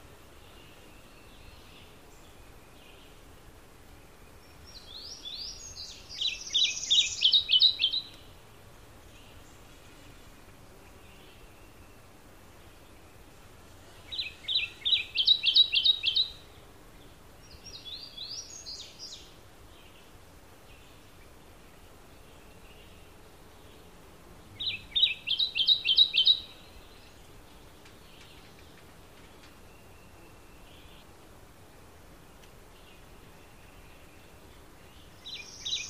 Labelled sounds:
Kentucky Warbler (Geothlypis formosa)
- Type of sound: song